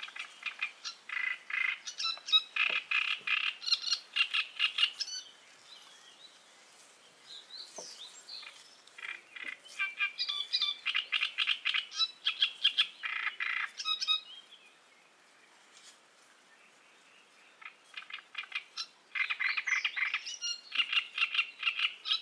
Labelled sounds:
Great Reed Warbler (Acrocephalus arundinaceus)
- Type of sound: song